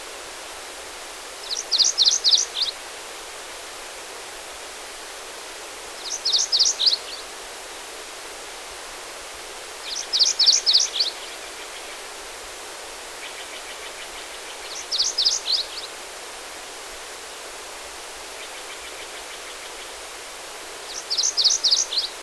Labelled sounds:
MacGillivray's Warbler (Geothlypis tolmiei)
- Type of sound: song
- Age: adult
- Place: Sierra Nevada (near Greekstore), Placer County, California, United States
- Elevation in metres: 1600
- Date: 2021-06-17 05:30
- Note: High pass (250Hz) filter applied. Recorded before dawn in thick old growth pine forest near the redwoods